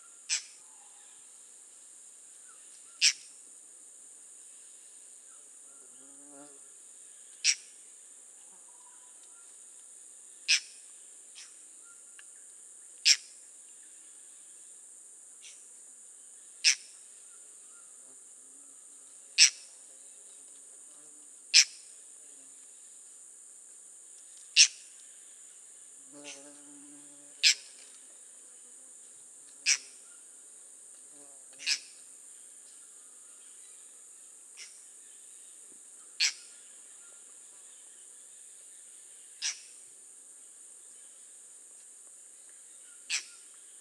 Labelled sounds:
Thrush-like Wren (Campylorhynchus turdinus)
- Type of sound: call
- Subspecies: hypostictus
- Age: adult
- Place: Área Protegida y Reserva Natural Aquicuana, near Riberalta, Bolivia
- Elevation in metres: 140
- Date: 2023-10-19 17:42
- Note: calls from foraging group of three in a viney tangle 6-7 m up